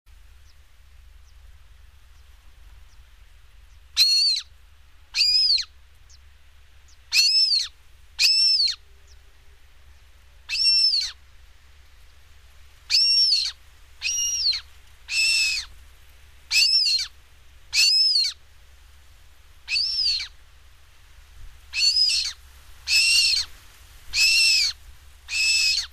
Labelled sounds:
Montagu's Harrier (Circus pygargus)
- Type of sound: call
- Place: Sierra Norte de Sevilla (near Gerena), Sevilla, Andalucía, Spain
- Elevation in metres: 60
- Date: 2017-04-06